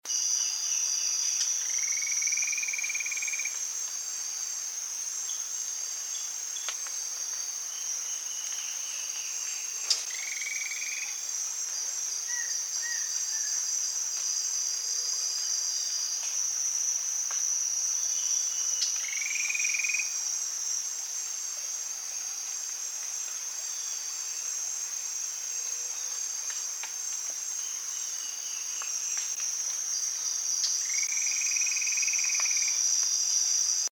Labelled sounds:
Trilling Gnatwren (Ramphocaenus melanurus)
- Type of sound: call, song
- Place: Jeberos, ca 3 km SE, Loreto dept., Peru
- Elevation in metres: 160
- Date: 2001-06-16 06:30
- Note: Natural song from an unseen bird in forest over blackwater stream